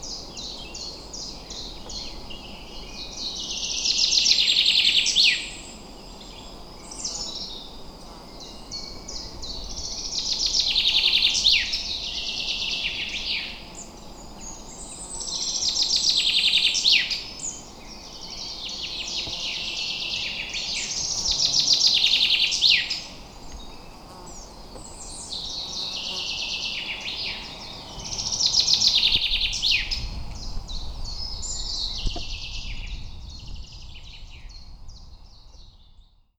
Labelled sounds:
Common Chaffinch (Fringilla coelebs)
- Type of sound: song